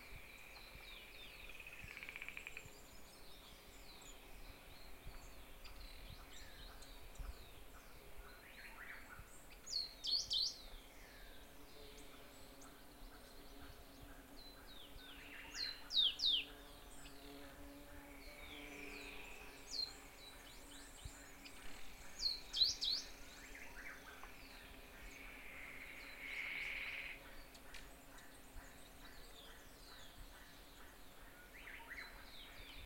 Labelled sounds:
Black-fronted Brushfinch (Atlapetes nigrifrons)